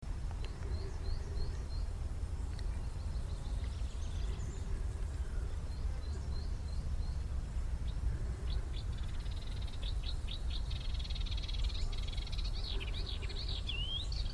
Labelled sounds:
Melodious Warbler (Hippolais polyglotta)
- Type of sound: Various songs types
- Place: Margem do Rio Minho, Vila Nova de Cerveira, Viana do Castelo, Portugal
- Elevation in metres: 20
- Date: 2018-06-23 12:07